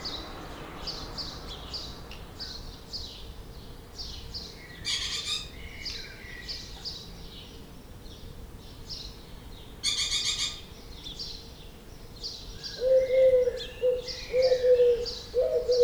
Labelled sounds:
Eurasian Collared Dove (Streptopelia decaocto)